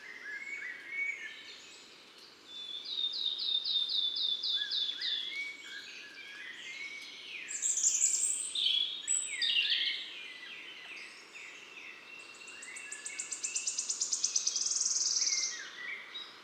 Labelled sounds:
Wood Warbler (Phylloscopus sibilatrix)
- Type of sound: song
- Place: Arrondissement de Cherbourg (near Saussemesnil), Manche, Normandy, France
- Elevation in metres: 130
- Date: 2022-05-17 20:00